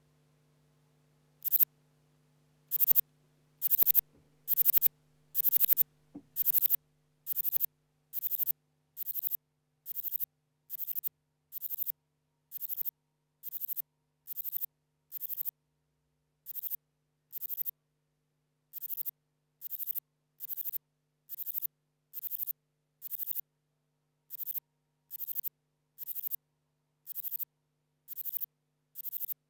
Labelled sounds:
Platycleis intermedia
- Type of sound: calling song
- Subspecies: microniseos
- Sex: male
- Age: adult
- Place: Rhodos, Along road from Lardos to beach, 2007-06-07, Greece
- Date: 2007-06-15 21:49
- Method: studio recording
- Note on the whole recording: male B4,coll.?